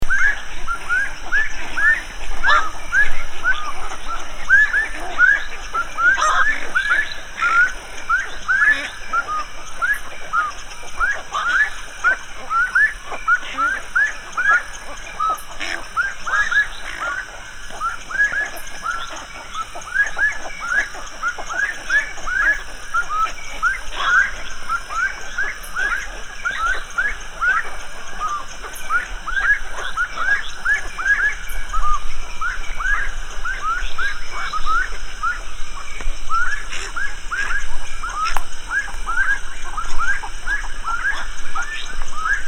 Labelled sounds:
Slaty-breasted Wood Rail (Aramides saracura)
- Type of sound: chorus
- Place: Reserva Ecológica de Guapi Açu (REGUA), RJ, Brazil
- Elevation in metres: 30
- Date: 2014-09-08 18:05
- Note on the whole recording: Extended cut of chorus from birds in same location as XC243448. Signal amplified several dB, and midrange insect noise filtered for clarity